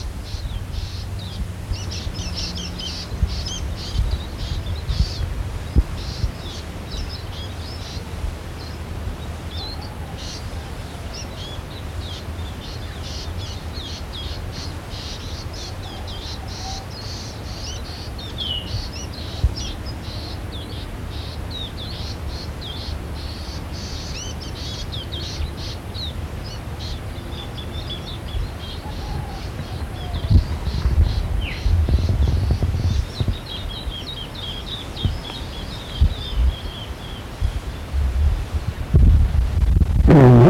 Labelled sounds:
Olive-colored White-eye (Zosterops oleagineus)
- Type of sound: begging call, call
- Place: near Yap International Airport, Yap, Federated States of Micronesia, Micronesia
- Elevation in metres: 100
- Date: 2008-10-18 13:00